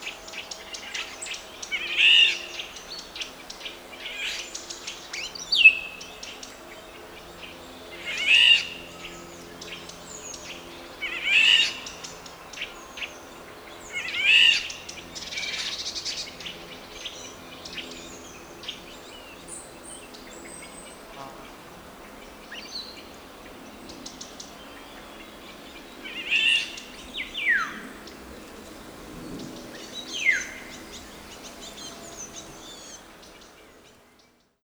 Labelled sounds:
Eurasian Golden Oriole (Oriolus oriolus)